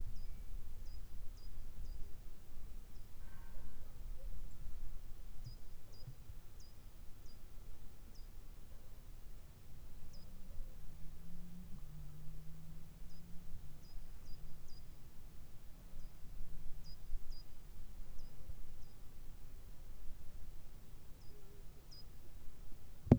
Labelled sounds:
Short-toed Treecreeper (Certhia brachydactyla)
- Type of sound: call
- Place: Vale do Boi Velho, Portugal
- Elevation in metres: 100
- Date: 2022-09-21 10:28